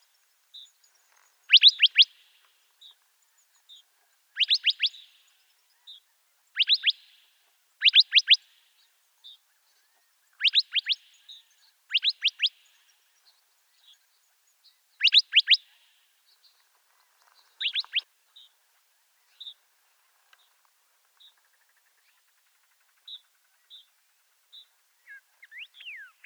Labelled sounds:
Curve-billed Thrasher (Toxostoma curvirostre)